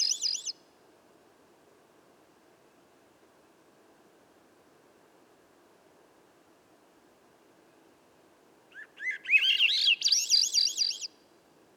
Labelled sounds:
Swainson's Thrush (Catharus ustulatus)
- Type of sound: song